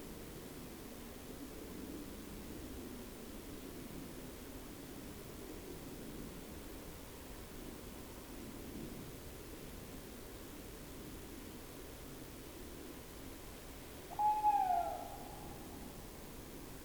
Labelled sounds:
Tawny Owl (Strix aluco)
- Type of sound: song